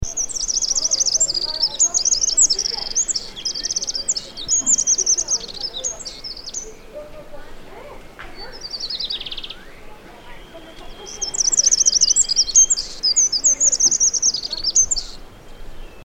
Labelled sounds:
Eurasian Wren (Troglodytes troglodytes)
- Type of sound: song
- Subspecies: neglectus
- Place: Mandal, Chamoli, Uttarakhand, India
- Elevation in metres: 2200
- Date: 2015-03-22 06:00